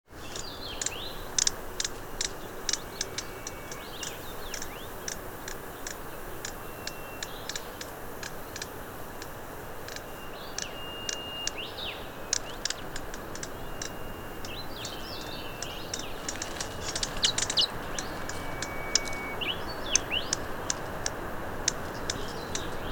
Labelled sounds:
Brown-flanked Bush Warbler (Horornis fortipes)
- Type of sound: call
- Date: 2019-07-05 15:41